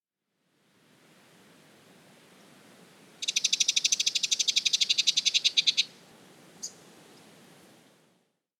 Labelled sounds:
Redthroat (Pyrrholaemus brunneus)
- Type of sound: call
- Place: Mount Gibson Sanctuary, Western Australia, Australia
- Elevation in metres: 340
- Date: 2017-08-04 07:00
- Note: Harsh chatter